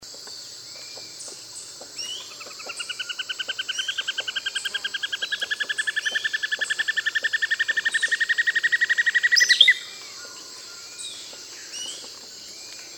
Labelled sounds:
Greyish Mourner (Rhytipterna simplex)
- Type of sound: song
- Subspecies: frederici
- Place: 10km southeast of Borba, AM, Brazil
- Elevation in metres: 40
- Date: 2004-08-14 07:12
- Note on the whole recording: terra firme forest - high in emergent